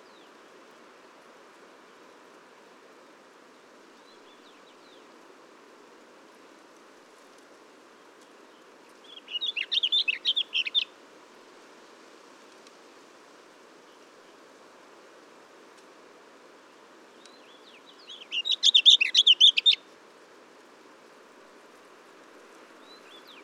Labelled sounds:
Lesser Whitethroat (Curruca curruca)
- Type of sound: song